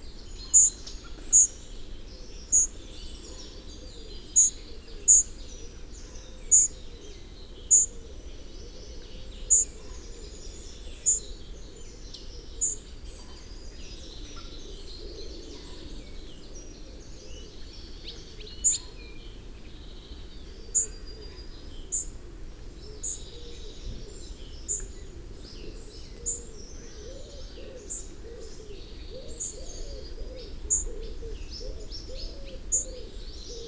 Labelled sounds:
Spotted Flycatcher (Muscicapa striata)
- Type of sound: call